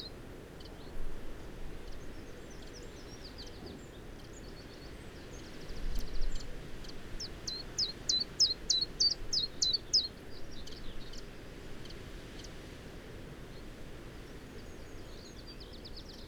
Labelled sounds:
Common Chiffchaff (Phylloscopus collybita)